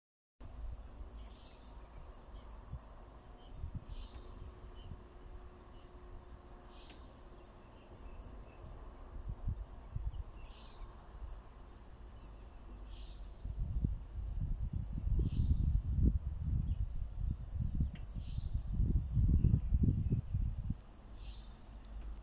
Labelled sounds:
Savanna Nightjar (Caprimulgus affinis)
- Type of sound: call
- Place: Zhanjiang, Guangdong Province, China
- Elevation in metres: 0
- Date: 2020-05-02 17:30